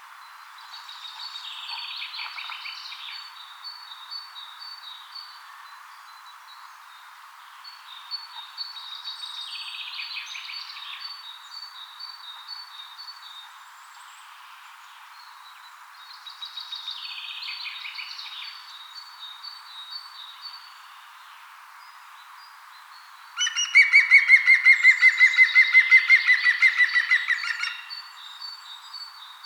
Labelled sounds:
European Green Woodpecker (Picus viridis)
- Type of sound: song